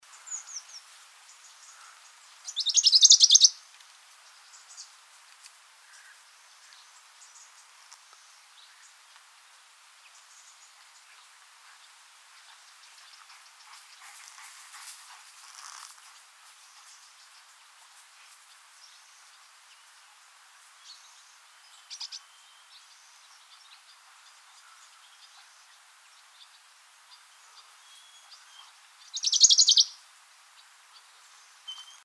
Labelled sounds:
Western Bonelli's Warbler (Phylloscopus bonelli)
- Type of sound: song
- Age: adult
- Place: Ervedal, Avis, Portalegre, Portugal
- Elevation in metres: 200
- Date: 2021-07-26 07:30
- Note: Editing: High-pass filter, some amplification. Equipment: Olympus LS-12 digital recorder with Sennheiser MKE 600 shotgun